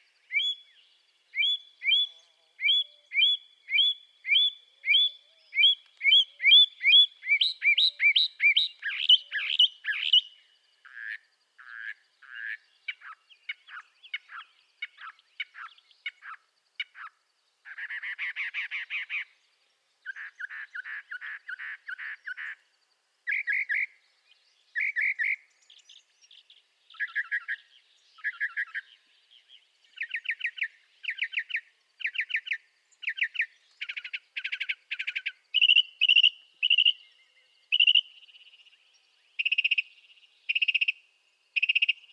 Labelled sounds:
Northern Mockingbird (Mimus polyglottos)